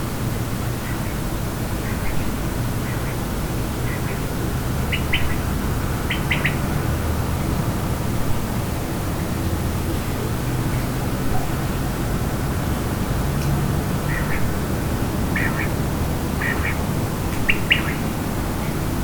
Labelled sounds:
Common Quail (Coturnix coturnix)
- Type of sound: call, flight call
- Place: Amersfoort, Amersfoort, Utrecht, Netherlands
- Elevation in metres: 10
- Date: 2017-08-07 05:00
- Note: Night recording in garden. Probably one (male) bird making two different sounds